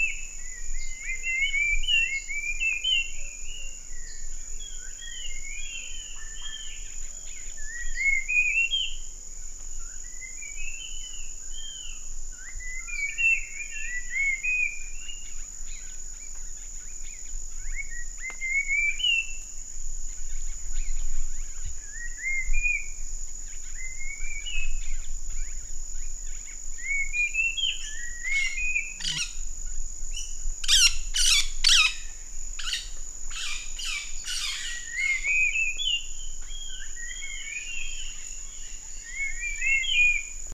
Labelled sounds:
Sulawesi Babbler (Pellorneum celebense)